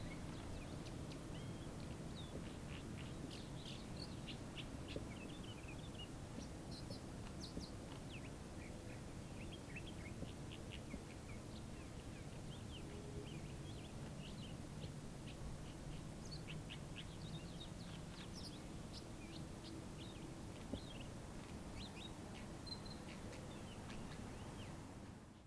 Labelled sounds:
Hooded Wheatear (Oenanthe monacha)
- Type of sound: song